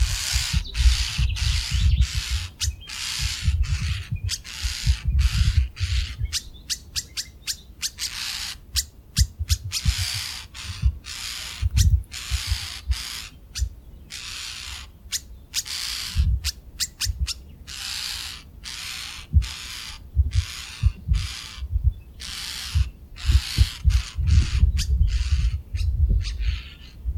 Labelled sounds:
Common Starling (Sturnus vulgaris)
- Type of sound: alarm call
- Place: Flesland, Bergen, Vestland, Norway
- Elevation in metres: 20
- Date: 2021-06-01 09:00